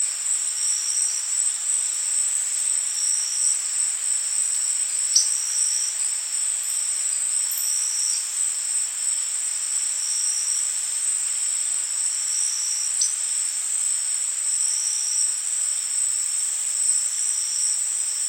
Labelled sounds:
Whiskered Myiobius (Myiobius barbatus)
- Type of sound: call
- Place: Kourou, piste de la Montagne Plomb, French Guiana
- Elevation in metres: 10
- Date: 2019-04-30 10:30